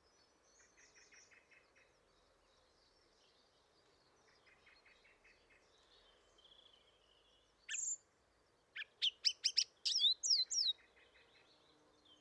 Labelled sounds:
Song Thrush (Turdus philomelos)